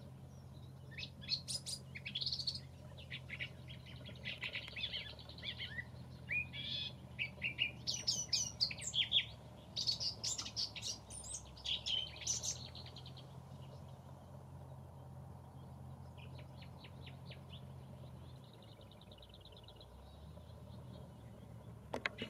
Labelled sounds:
Eurasian Blackcap (Sylvia atricapilla)